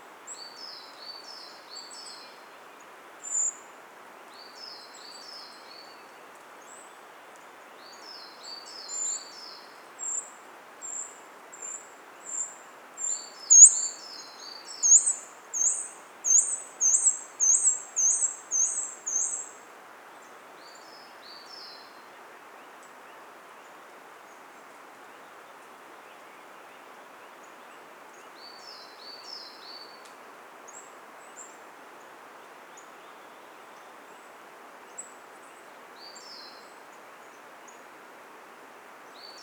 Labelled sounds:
Eurasian Treecreeper (Certhia familiaris)